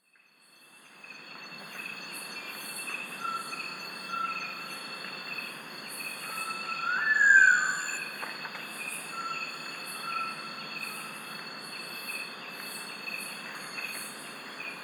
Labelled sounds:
Brown Wood Owl (Strix leptogrammica)
- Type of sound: call
- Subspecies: ticehursti
- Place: Kaeng Krachan National Park, KM 26-29, Phetchaburi, Thailand
- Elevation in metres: 900
- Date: 2017-12-12 04:00
- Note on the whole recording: Descending screech - likely Brown Wood Owl as this species was making typical calls at this same location and this scream more closely matches the profile of the screech-type call of this species as opposed to similar calls of Spot-bellied Eagle Owl